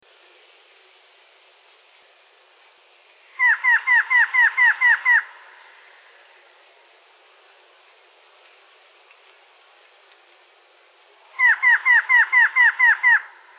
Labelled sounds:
Variable Antshrike (Thamnophilus caerulescens)
- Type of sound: song
- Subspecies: paraguayensis
- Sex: male
- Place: Aquidauana, Mato Grosso do Sul, Brazil
- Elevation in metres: 140
- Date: 2019-02-01 14:30